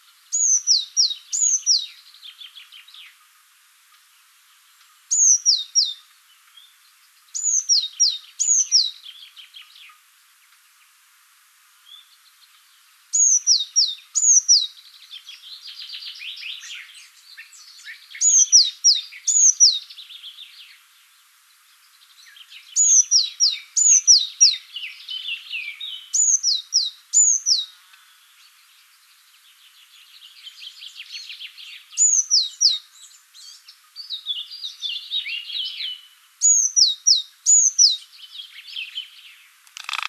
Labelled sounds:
Eurasian Blue Tit (Cyanistes caeruleus)
- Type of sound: call
- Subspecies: balearicus
- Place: Serra de Tramuntana (near Escorca), Illes Balears, Illes Balears, Spain
- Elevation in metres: 480
- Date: 2017-03-11 07:00